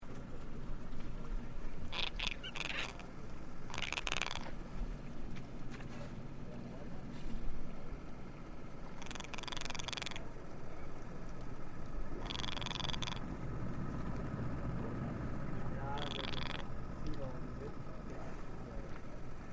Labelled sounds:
Swallow-tailed Gull (Creagrus furcatus)
- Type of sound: flight call
- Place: Galapagos National Park, Galapagos, Ecuador
- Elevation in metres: 0
- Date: 2011-04-04 19:45
- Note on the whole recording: Bird flying around anchored boat in early evening. Faint engine sounds and human chatter in background